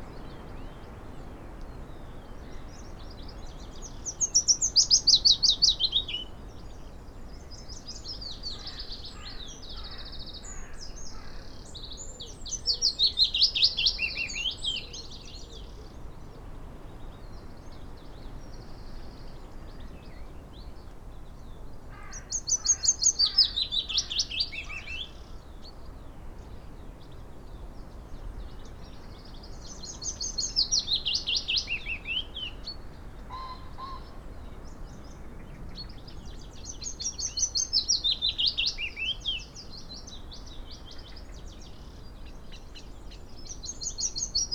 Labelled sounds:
Willow Warbler (Phylloscopus trochilus)
- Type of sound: song